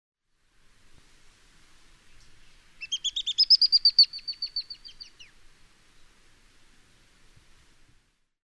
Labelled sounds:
Alpine Swift (Tachymarptis melba)
- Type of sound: call
- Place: Bemanevika, Mahajanga, Madagascar
- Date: 2012-10-07 10:00